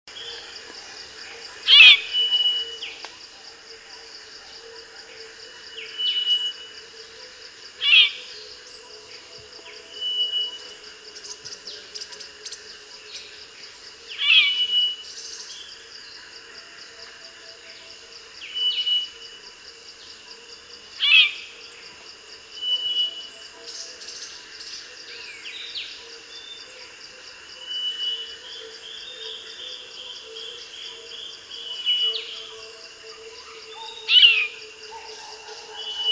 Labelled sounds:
Copper-tailed Starling (Hylopsar cupreocauda)
- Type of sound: call
- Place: feeder road to Sushen Forest, Ghana
- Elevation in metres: 135
- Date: 2016-01-17 08:48
- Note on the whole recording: Single bird calling extensively high above the forest from a dead snag